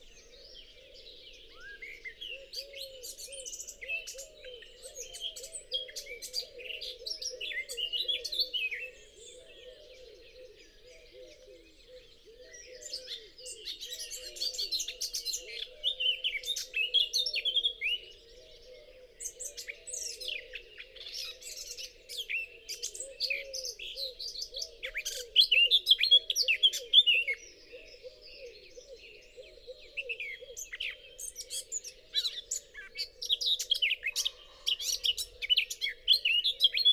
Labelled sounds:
Eurasian Blackcap (Sylvia atricapilla)
- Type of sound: song
- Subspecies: atricapilla
- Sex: male
- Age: adult
- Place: Ryedale District (near Helperthorpe), North Yorkshire, England, United Kingdom
- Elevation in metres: 80
- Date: 2020-05-03 05:42